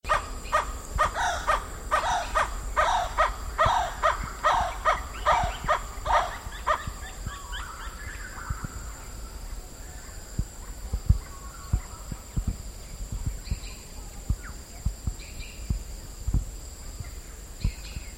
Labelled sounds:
Spangled Kookaburra (Dacelo tyro)
- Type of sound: duet, song
- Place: Wasur National Park, Papua, Indonesia
- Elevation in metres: 10
- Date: 2012-09-12 08:00
- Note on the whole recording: This recording was previously uploaded o Project Avocet as AV19403. Bird was also photographed. Duet between two birds